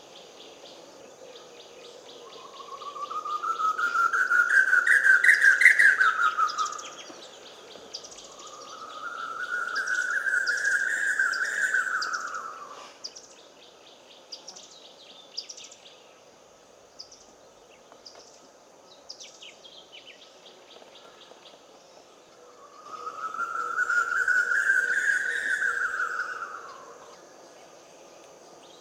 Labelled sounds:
Black Cuckoo (Cuculus clamosus)
- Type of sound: song
- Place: Makana Local Municipality (near Grahamstown), Western District, Eastern Cape, South Africa
- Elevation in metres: 440
- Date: 2021-02-06 07:00